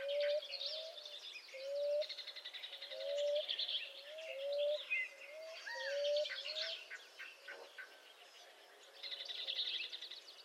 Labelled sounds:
Common Ground Dove (Columbina passerina)
- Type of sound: song